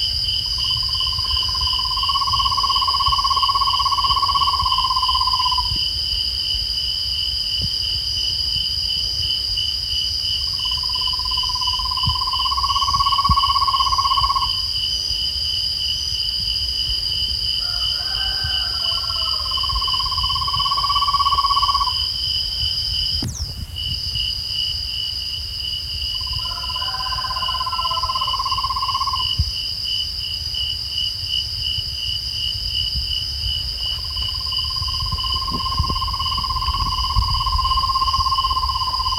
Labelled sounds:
Buff-fronted Owl (Aegolius harrisii)
- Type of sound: song